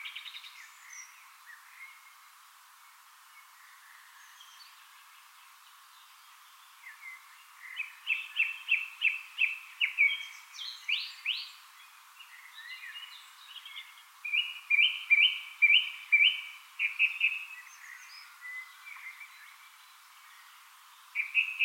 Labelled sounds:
Song Thrush (Turdus philomelos)
- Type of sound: song